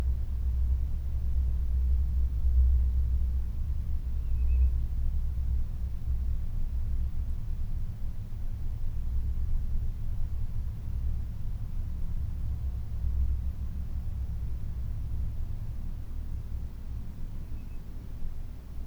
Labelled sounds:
Common Redshank (Tringa totanus)
- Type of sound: nocturnal flight call
- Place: Wijgmaal, Vlaams-Brabant, Vlaanderen, Belgium
- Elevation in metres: 20
- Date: 2020-04-30 23:30